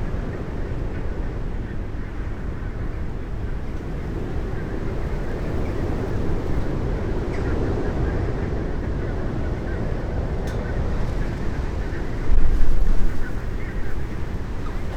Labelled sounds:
Barnacle Goose (Branta leucopsis)